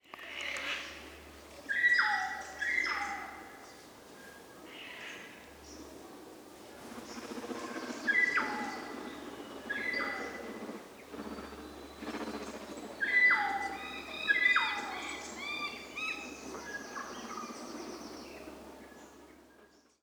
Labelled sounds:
New Zealand Kaka (Nestor meridionalis)
- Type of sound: call
- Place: Sanctuary Mountain, Waikato, New Zealand
- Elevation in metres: 300
- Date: 2022-08-31 13:00
- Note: Kaka calling in the trees, bellbird and tui in the background. Wing noise is the tui